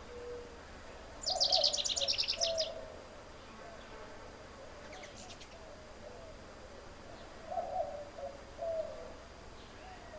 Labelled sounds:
Rufous-crowned Sparrow (Aimophila ruficeps)
- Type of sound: song